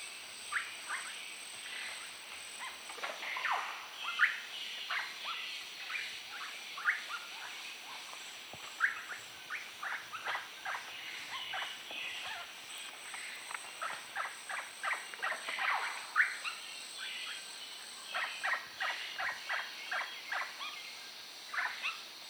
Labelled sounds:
Russet-backed Oropendola (Psarocolius angustifrons)
- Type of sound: call